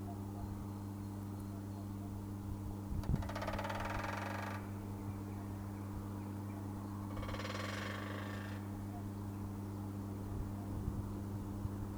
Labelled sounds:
White-backed Woodpecker (Dendrocopos leucotos)
- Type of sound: drumming
- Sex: male
- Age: adult
- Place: Nereta, Neretas pagasts, Nereta Municipality, Latvia
- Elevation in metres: 90
- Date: 2020-02-08 08:28
- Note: Drumming on the metallic "cap" on top of electricity pole